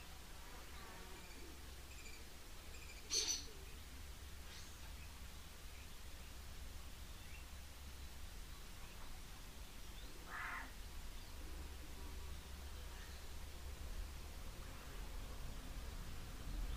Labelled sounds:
Lesser Kestrel (Falco naumanni)